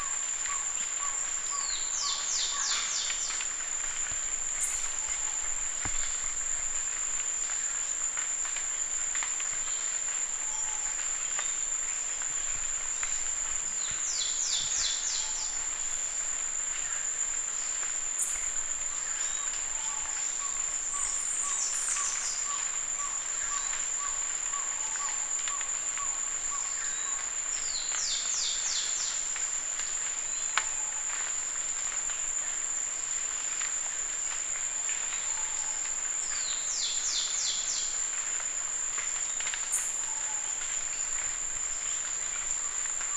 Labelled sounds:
Russet Antshrike (Thamnistes anabatinus)
- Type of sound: song
- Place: Silanche Bird Sanctuary, Ecuador
- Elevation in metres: 400
- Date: 2023-11-14 09:51